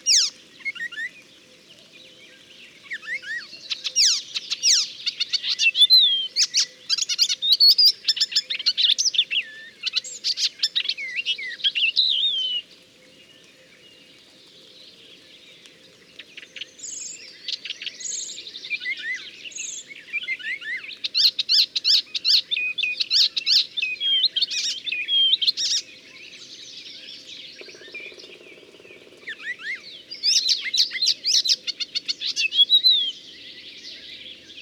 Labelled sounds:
Icterine Warbler (Hippolais icterina)
- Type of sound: song